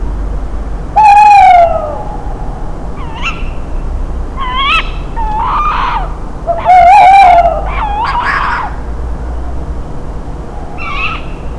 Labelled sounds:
Tawny Owl (Strix aluco)
- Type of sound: nocturnal flight call
- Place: Arrondissement de Tulle (near Tulle), Corrèze, Nouvelle-Aquitaine, France
- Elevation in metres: 320
- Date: 2024-04-24 05:06
- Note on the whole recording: Enregistrement nocturne, à priori deux chouettes